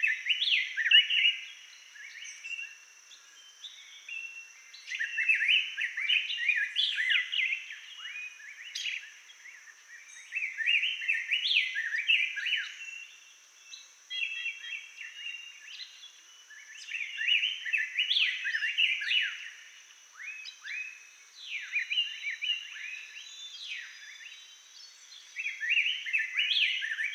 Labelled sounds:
Yellow Grosbeak (Pheucticus chrysopeplus)
- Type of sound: song